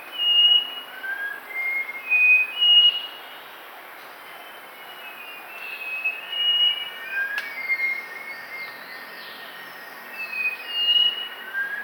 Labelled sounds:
Sooty-capped Babbler (Malacopteron affine)
- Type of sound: song